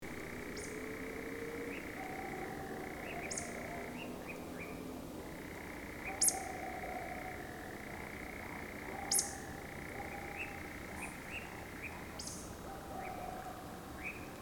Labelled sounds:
Eurasian Woodcock (Scolopax rusticola)
- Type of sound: flight call
- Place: Bukowno, Olkusz County, Lesser Poland Voivodeship, Poland
- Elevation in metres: 320
- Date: 2013-05-18 21:30